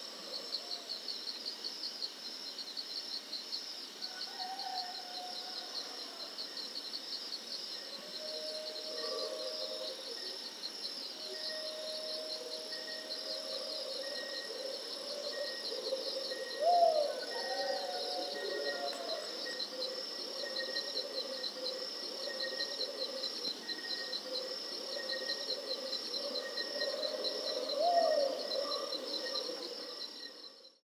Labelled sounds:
African Wood Owl (Strix woodfordii)
- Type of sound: call